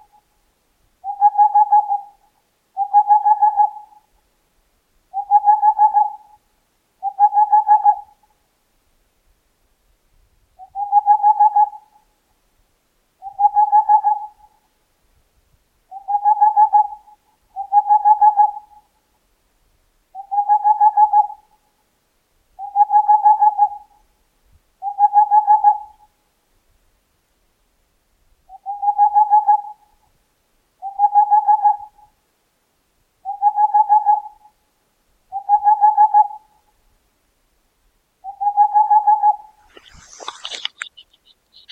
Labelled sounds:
Boreal Owl (Aegolius funereus)
- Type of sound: song